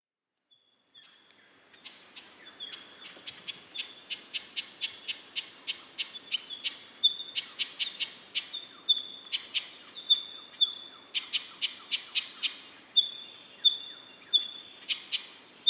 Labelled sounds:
Eastern Yellow Robin (Eopsaltria australis)
- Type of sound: call
- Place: Blue Mountains National Park South, New South Wales, Australia
- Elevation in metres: 600
- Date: 2015-05-17 06:30